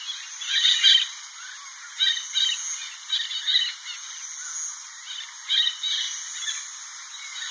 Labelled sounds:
White-eyed Parakeet (Psittacara leucophthalmus)
- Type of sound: call
- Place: Cristalino Jungle Lodge, MT, Brazil
- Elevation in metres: 260
- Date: 2017-08-15 17:00